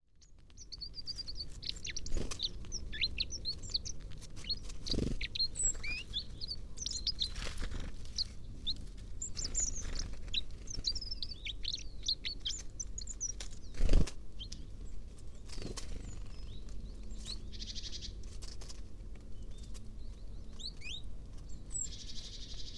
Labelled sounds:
Black-throated Accentor (Prunella atrogularis)
- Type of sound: song
- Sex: male
- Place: Suuremõisa, Muhu, Saare maakond, Estonia
- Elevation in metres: 5
- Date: 2022-03-03 09:00